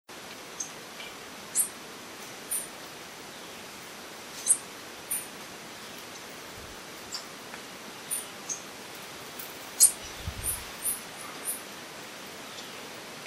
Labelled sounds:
Grey-headed Tanager (Eucometis penicillata)
- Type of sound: song
- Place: Sede campestre da ADUFG, Hidrolândia, Goiás, Brazil
- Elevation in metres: 750
- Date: 2017-08-03 12:52